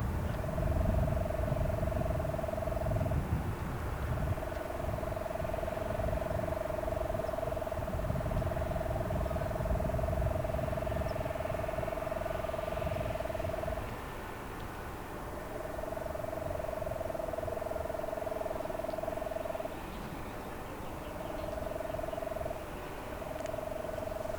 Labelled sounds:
Lesser Nighthawk (Chordeiles acutipennis)
- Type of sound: call
- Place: San Gabriel River, Duarte, Los Angeles County, California, United States
- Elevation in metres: 200
- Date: 2013-05-18 20:16
- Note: Trilling lesser nighthawk on the ground in the San Gabriel River wash at dusk. We saw several flying around before we heard this bird. It was on the east side of the wash. Modifications to the file: cropped at both ends and amplified by a factor of four. Recording equipment: Olympus LS-10S and a Sennheiser MKE-400 short shotgun microphone